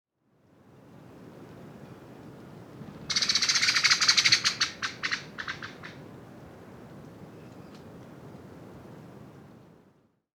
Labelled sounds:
White-collared Blackbird (Turdus albocinctus)
- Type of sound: call
- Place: Polangpati, Rasuwa, Bagmati Province, Nepal
- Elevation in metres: 3100
- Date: 2023-03-06 09:30